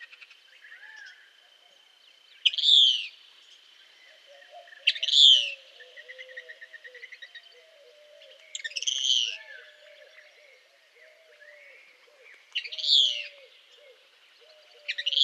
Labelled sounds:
Thick-billed Kingbird (Tyrannus crassirostris)
- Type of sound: call